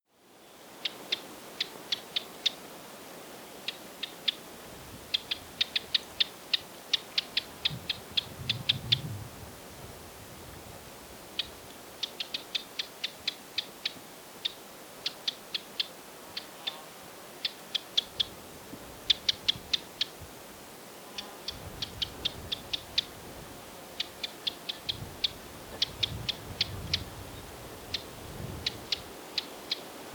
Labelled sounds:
Subalpine Warbler (Sylvia cantillans)
- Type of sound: call, song
- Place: Hoya de Huesca/Plana de Uesca (near Agüero), Huesca, Aragón, Spain
- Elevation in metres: 650
- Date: 2021-04-07 14:30